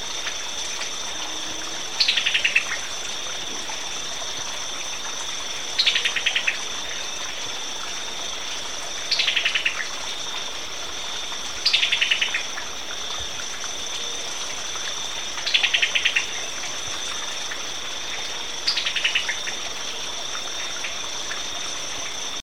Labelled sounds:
Summer Tanager (Piranga rubra)